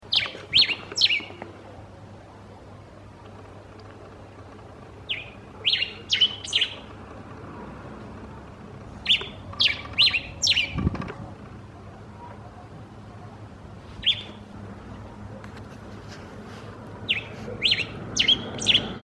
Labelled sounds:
Diuca Finch (Diuca diuca)
- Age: adult
- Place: Peñalolén (near Penalolen), Santiago, Región Metropolitana, Chile
- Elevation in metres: 800
- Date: 2020-09-03 18:30